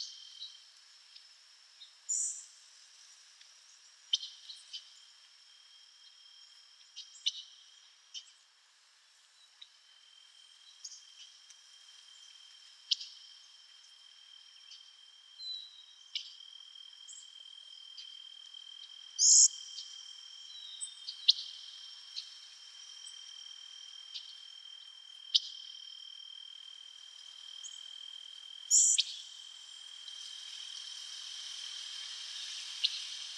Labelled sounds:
Dickcissel (Spiza americana)
- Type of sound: call